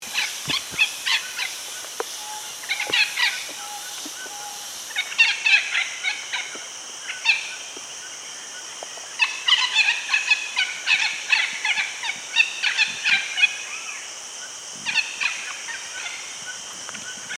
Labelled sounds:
Chestnut-fronted Macaw (Ara severus)
- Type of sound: call, flight call
- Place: Cristalino Jungle Lodge, Torre 1, Alta Floresta, State of Mato Grosso, Brazil
- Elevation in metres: 260
- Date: 2018-11-06 16:30